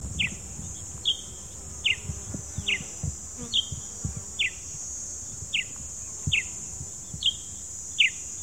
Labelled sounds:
Northern Grey-headed Sparrow (Passer griseus)
- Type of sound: song
- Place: Lake Chala, Tanzania
- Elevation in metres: 890
- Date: 2011-12-08 09:00